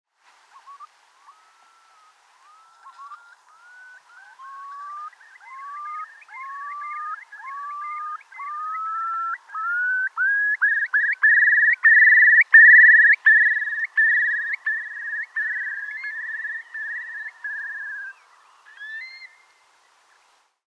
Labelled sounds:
Eurasian Curlew (Numenius arquata)
- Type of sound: flight call, song
- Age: adult
- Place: Ostrołęka County, Masovian Voivodeship, Poland
- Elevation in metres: 90
- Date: 2020-04-20 19:30